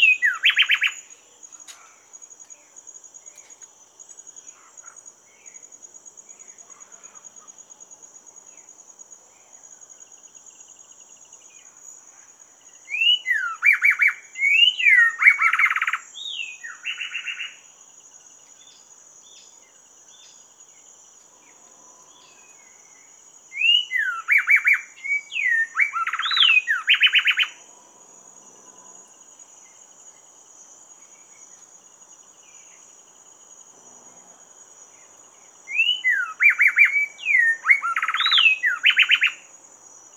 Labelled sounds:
Black-throated Wren (Pheugopedius atrogularis)
- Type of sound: song